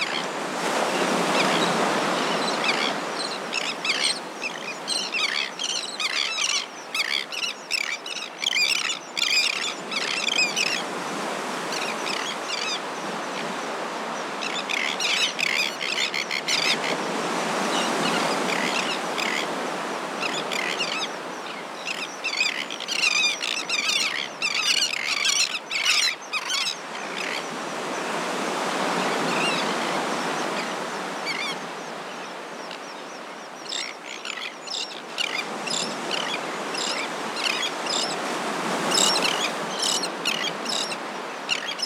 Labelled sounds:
Elegant Tern (Thalasseus elegans)
- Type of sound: call